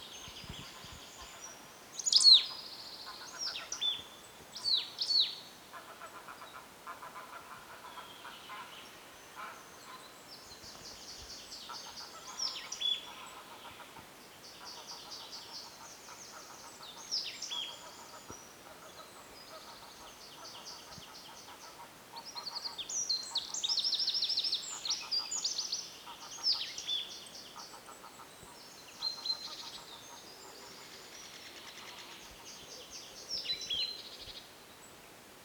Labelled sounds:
Marsh Tit (Poecile palustris)